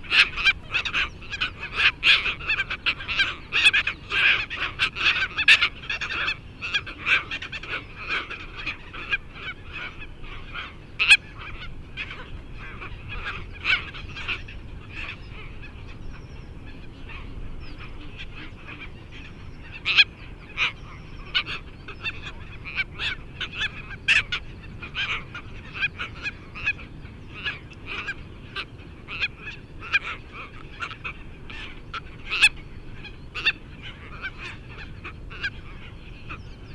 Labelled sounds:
Red-tailed Tropicbird (Phaethon rubricauda)